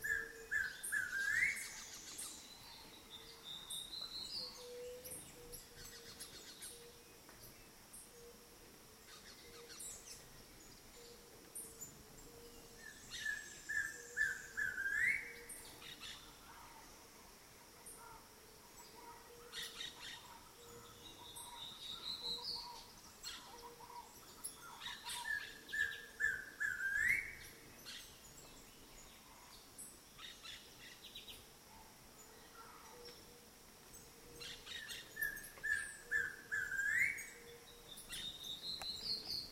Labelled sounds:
Watkins's Antpitta (Grallaria watkinsi)
- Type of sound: song